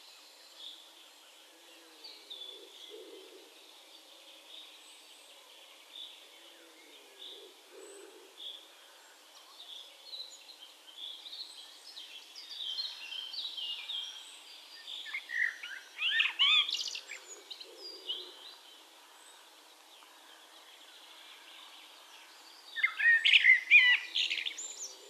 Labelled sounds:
Common Blackbird (Turdus merula)
- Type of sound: song